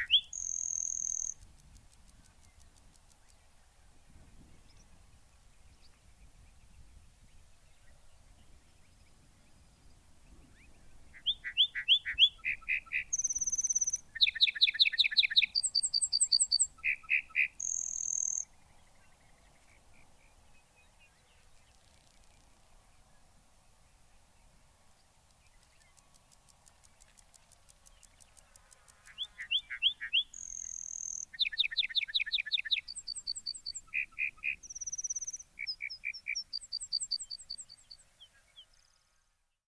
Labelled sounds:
Lark Bunting (Calamospiza melanocorys)
- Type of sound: song